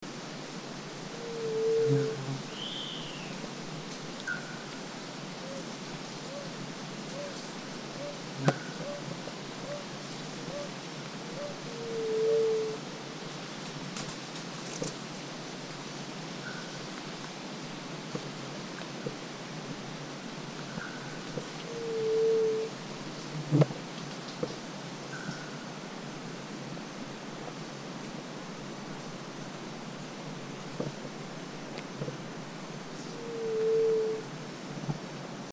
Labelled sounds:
White-tipped Dove (Leptotila verreauxi)
- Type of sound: song
- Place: Sucupira - Santa Cruz Cabrália, Bahia, Brazil
- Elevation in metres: 80
- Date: 2015-09-22 07:00
- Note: FCF01531 - Fonoteca Casa da Floresta